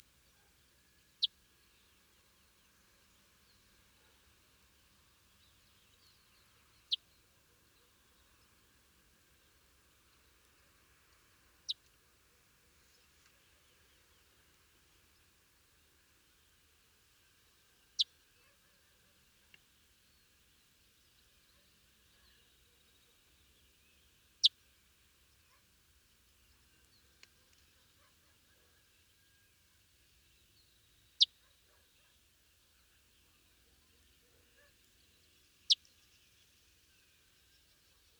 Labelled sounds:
Eastern Meadowlark (Sturnella magna)
- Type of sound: call
- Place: San agustin Etla, Pequeña colina, Mexico
- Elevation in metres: 1700
- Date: 2021-03-15 07:30